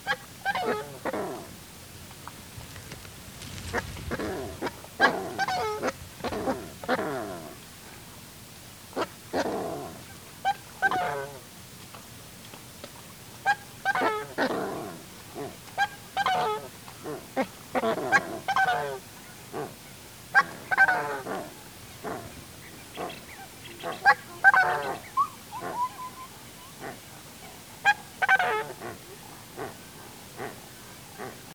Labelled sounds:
Coscoroba Swan (Coscoroba coscoroba)
- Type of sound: duet